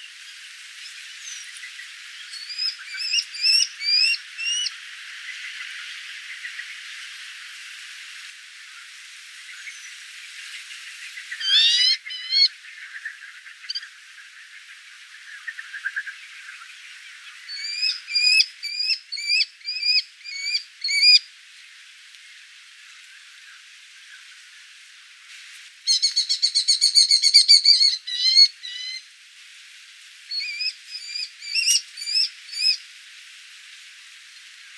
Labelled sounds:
Red-footed Falcon (Falco vespertinus)
- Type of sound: call